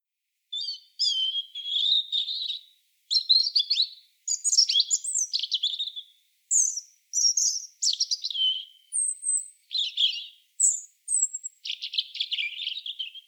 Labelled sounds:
European Robin (Erithacus rubecula)
- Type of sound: song, subsong
- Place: Essen-Werden, Ruhrgebiet, Nordrhein-Westfalen, Germany
- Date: 2018-01-06 07:52